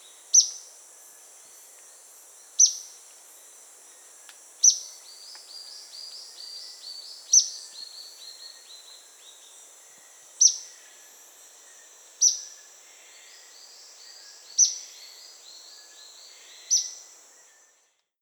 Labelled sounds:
Ornate Flycatcher (Myiotriccus ornatus)
- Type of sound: call
- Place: Reserva Natural La Isla Escondida, Orito, Putumayo, Colombia
- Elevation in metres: 850
- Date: 2018-12-29 14:00